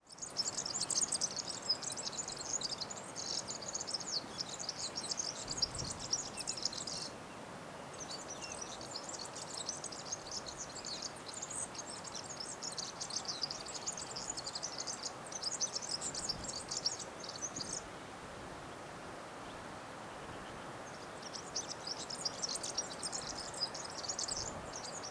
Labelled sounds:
European Serin (Serinus serinus)
- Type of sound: song
- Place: Luz de Tavira, Tavira, Faro, Portugal
- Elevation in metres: 0
- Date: 2019-11-20 12:18